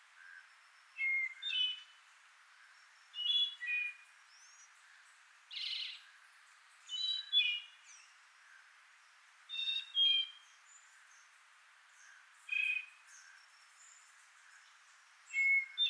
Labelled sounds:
Speckled Nightingale-Thrush (Catharus maculatus)
- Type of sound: song
- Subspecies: maculatus
- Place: Mindo (near San Carlos), Cantón San Miguel de Los Bancos, Pichincha, Ecuador
- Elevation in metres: 1400
- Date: 2023-08-13 11:00